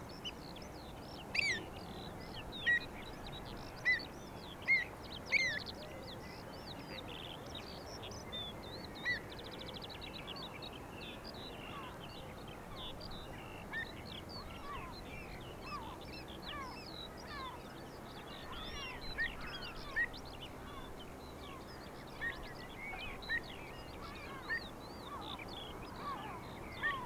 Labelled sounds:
Pied Avocet (Recurvirostra avosetta)
- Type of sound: call